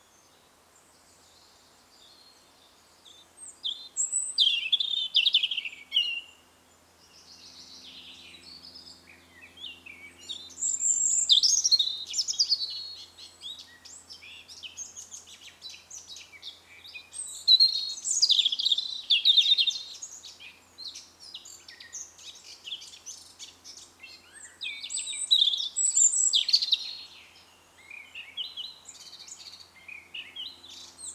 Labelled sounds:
European Robin (Erithacus rubecula)
- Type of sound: song